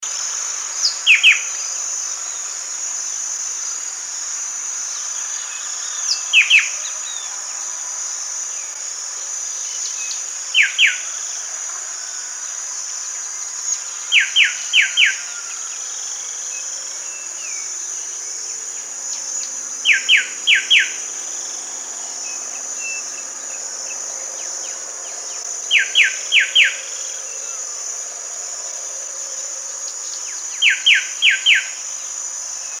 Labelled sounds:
Buff-breasted Wren (Cantorchilus leucotis)
- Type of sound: call
- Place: Careiro da Várzea, AM. Road from ferry, Brazil
- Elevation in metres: 20
- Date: 1998-12-23 05:50